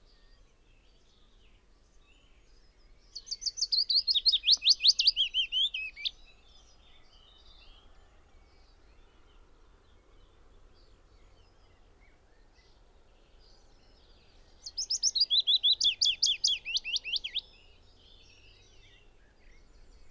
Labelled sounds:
Willow Warbler (Phylloscopus trochilus)
- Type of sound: song